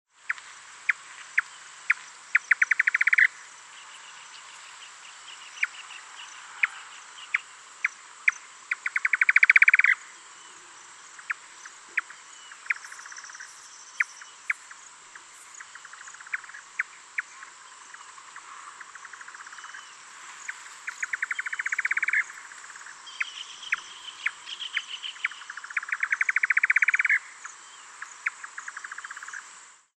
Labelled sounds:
Indian Nightjar (Caprimulgus asiaticus)
- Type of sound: song
- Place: Yala National Park, Sri Lanka
- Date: 2016-03-26 18:00